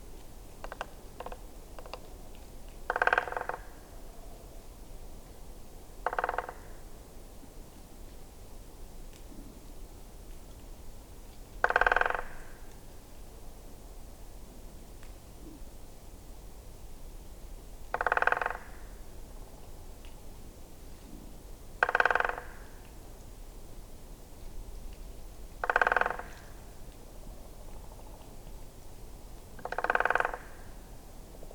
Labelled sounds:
Eurasian Three-toed Woodpecker (Picoides tridactylus)
- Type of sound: drumming
- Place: Lavskrikeleden, Fulufjällets nationalpark, Älvdalen, Dalarna, Sweden
- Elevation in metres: 750
- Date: 2021-03-08 09:14
- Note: SNR 43dB(ISO/ITU)